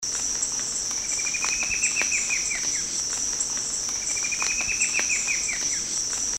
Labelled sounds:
Ancient Antwren (Herpsilochmus gentryi)
- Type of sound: call, song
- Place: Allpahuayo Mishana National Reserve, Loreto, Peru
- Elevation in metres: 100
- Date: 2008-11-28 10:00